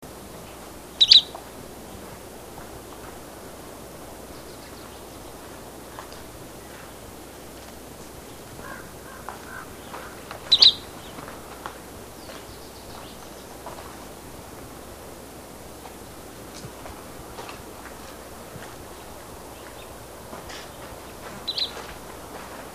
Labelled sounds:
Buff-breasted Flycatcher (Empidonax fulvifrons)
- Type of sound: song
- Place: Garden Canyon, Fort Huachuca, Arizona, United States
- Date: 1992-06-23